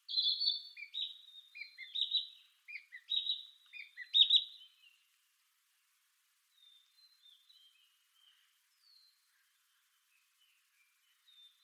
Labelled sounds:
Narcissus Flycatcher (Ficedula narcissina)
- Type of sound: song